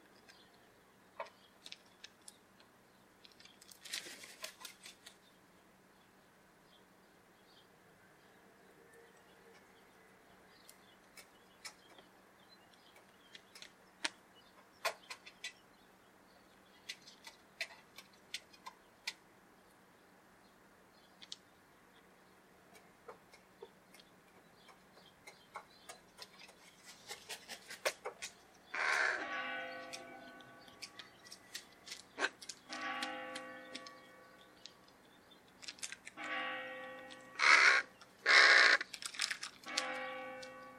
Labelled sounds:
Hooded Crow (Corvus cornix)